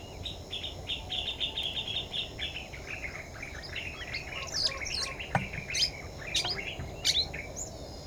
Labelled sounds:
White-browed Bulbul (Pycnonotus luteolus)
- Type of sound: song
- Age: adult
- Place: Hanchinal, Bijapur, Karnataka, India
- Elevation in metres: 550
- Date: 2019-12-29 07:00